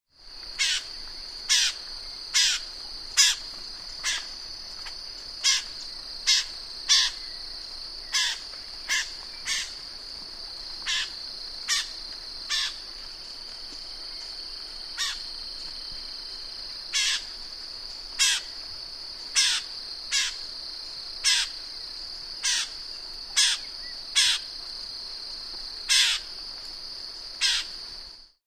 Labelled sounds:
Grey Catbird (Dumetella carolinensis)
- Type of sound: call
- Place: Finca Rubel Chaim, Alta Verapaz, Guatemala
- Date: 2024-02-18 08:00